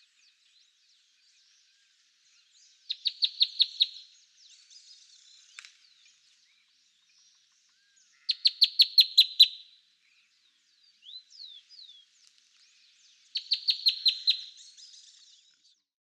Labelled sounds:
Chaco Earthcreeper (Tarphonomus certhioides)
- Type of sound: song